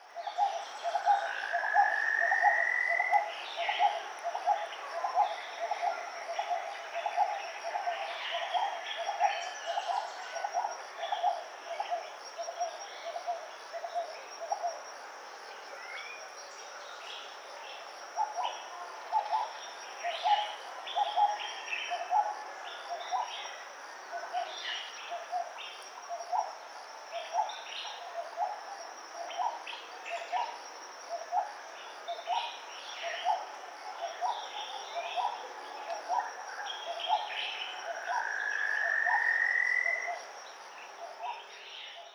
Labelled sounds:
Spotted Honeyguide (Indicator maculatus)
- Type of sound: song
- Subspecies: maculatus
- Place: Tionck Essil, Bignona, Casamance, Senegal
- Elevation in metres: 20
- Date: 2019-01-18 09:00